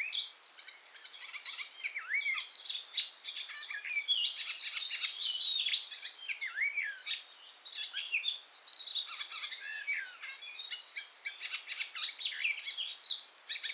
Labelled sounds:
Icterine Warbler (Hippolais icterina)